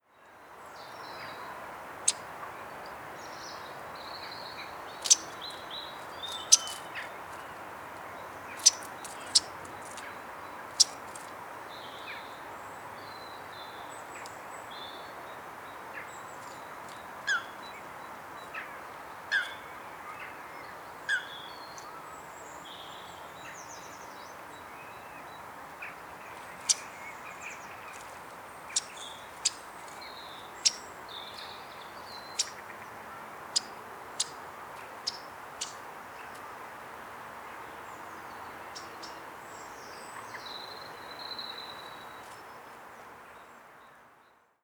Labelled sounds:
Cetti's Warbler (Cettia cetti)
- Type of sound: call
- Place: Coombe Country park, Coventry, Warwickshire, England, United Kingdom
- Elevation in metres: 80
- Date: 2021-03-09 14:28